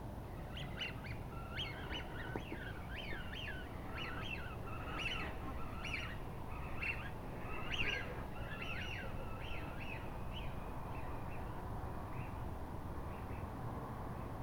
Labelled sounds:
Eurasian Wigeon (Mareca penelope)
- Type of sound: nocturnal flight call
- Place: Bodegraven, Bodegraven-Reeuwijk, Zuid-Holland, Netherlands
- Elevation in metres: 0
- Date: 2021-01-31 5:26